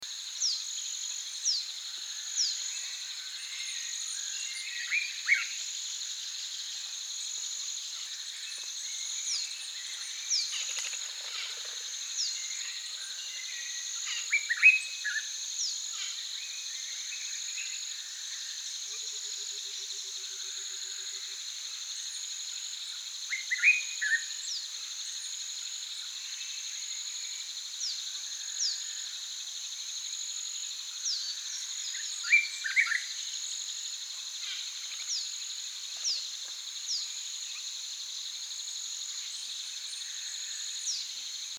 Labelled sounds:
Banded Green Sunbird (Anthreptes rubritorques)
- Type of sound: call
- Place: Amani Mountain Reserve, Tanga, Tanzania
- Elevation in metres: 1100
- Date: 2017-10-16 06:45